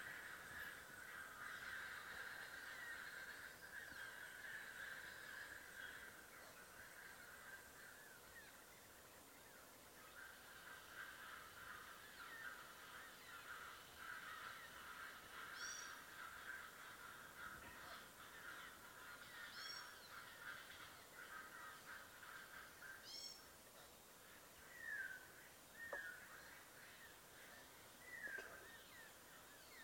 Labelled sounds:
Capuchin Babbler (Turdoides atripennis)
- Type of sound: call